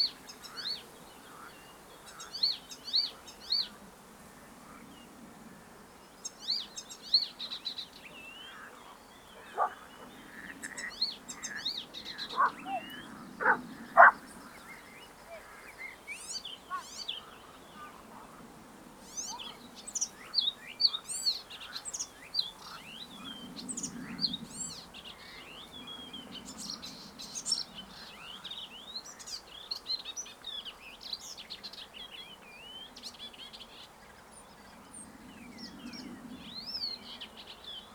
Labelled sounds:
Icterine Warbler (Hippolais icterina)
- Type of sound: song